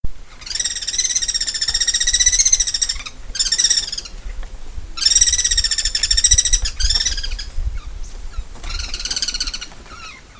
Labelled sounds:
Guira Cuckoo (Guira guira)
- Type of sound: flight call, song
- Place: Parque Estadual da Serra Furada, Orleans, Santa Catarina, Brazil
- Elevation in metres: 420
- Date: 2015-06-05 07:00